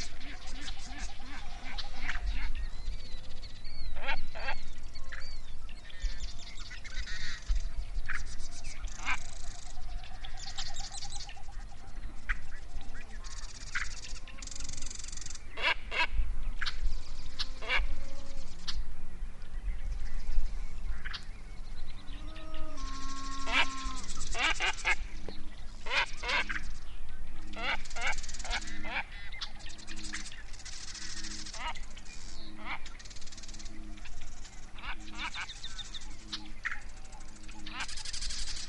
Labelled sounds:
White-faced Ibis (Plegadis chihi)
- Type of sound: alarm call